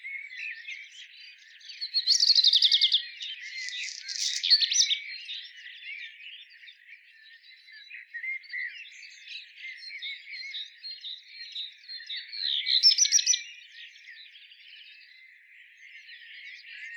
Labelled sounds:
Black Redstart (Phoenicurus ochruros)
- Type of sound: song